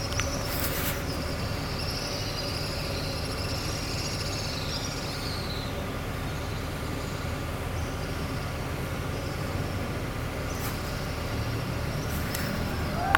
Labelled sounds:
Edible-nest Swiftlet (Aerodramus fuciphagus)
- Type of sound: call
- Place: Pacet Java, Indonesia
- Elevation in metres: 1200
- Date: 2017-09-04 05:30